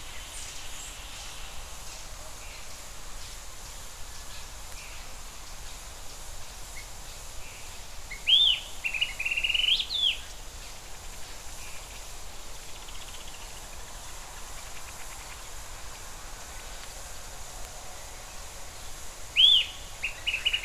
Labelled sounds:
Pileated Flycatcher (Xenotriccus mexicanus)
- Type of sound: song